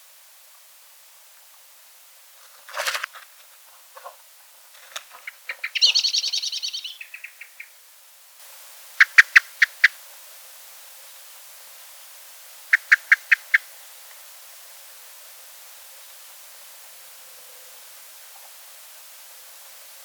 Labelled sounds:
Common Blackbird (Turdus merula)
- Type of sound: call, flight call
- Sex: male
- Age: adult
- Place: Straumsbukta SNI, Norway
- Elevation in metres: 10
- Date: 2021-04-09 12:30
- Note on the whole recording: telinga mixpre3 II